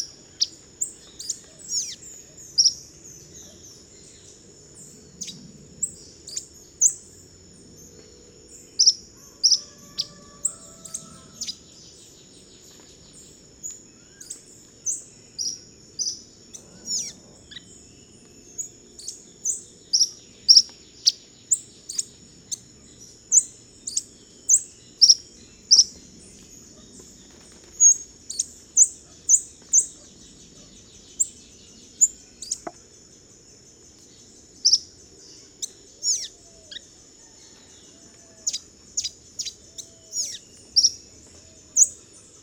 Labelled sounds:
Scaly-breasted Hummingbird (Phaeochroa cuvierii)
- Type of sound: song